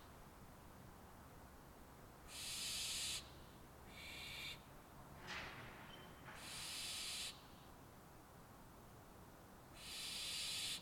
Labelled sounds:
Western Barn Owl (Tyto alba)